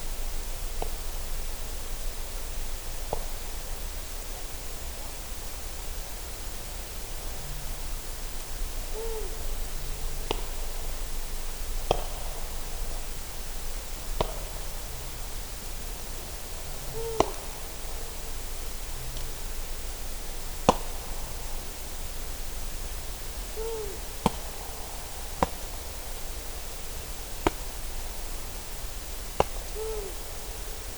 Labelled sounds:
Long-eared Owl (Asio otus)
- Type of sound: song, wing clap
- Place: Östervålaområdet, Uppland, Sweden
- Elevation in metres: 60
- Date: 2021-05-01 02:25